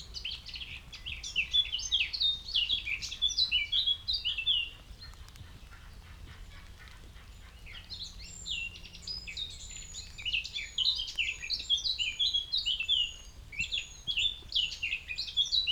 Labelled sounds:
Eurasian Blackcap (Sylvia atricapilla)
- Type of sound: song